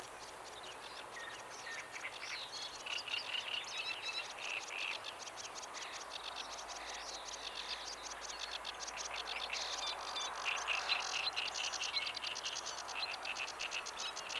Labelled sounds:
Sedge Warbler (Acrocephalus schoenobaenus)
- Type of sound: song
- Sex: male
- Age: adult
- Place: Dubrava, Brescki rajon, Brest Region, Belarus
- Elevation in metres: 160
- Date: 2023-05-31 08:54
- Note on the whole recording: Also, the bird was singing in a flight. Another bird called closer in a bush